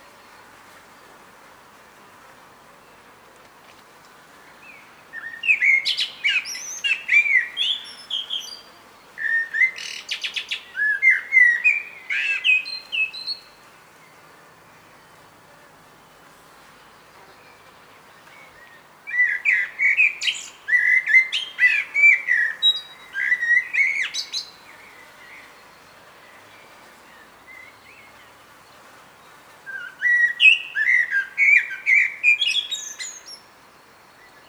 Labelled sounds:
Common Blackbird (Turdus merula)
- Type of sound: song